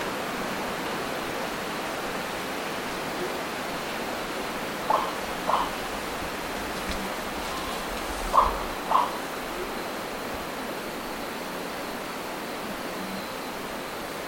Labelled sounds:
Cinnabar Boobook (Ninox ios)
- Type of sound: song